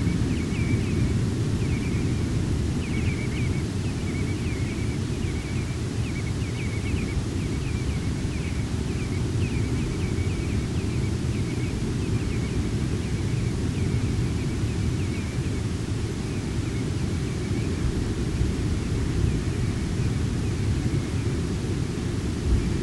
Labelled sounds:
Common Redshank (Tringa totanus)
- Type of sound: nocturnal flight call